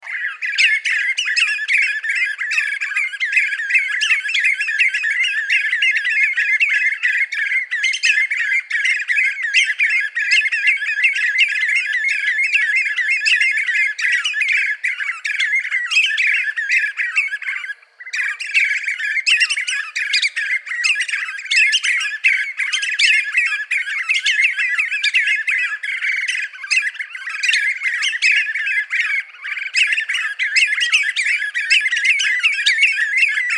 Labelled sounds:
Black-fronted Nunbird (Monasa nigrifrons)
- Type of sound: song
- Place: Alta Floresta, MT, Brazil
- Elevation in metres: 250
- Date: 2009-09-27 06:20